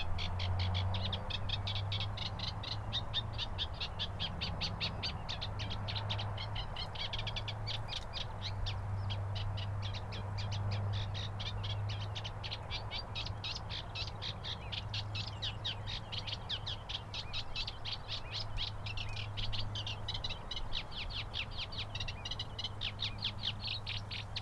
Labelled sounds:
Eurasian Reed Warbler (Acrocephalus scirpaceus)